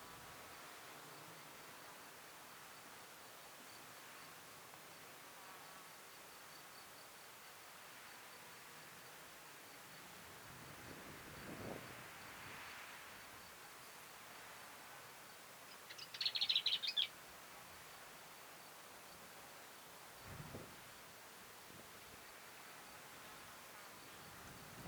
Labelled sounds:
Lesser Whitethroat (Curruca curruca)
- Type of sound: song